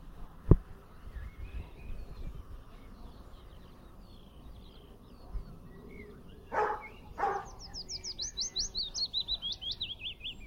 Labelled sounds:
Willow Warbler (Phylloscopus trochilus)
- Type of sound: song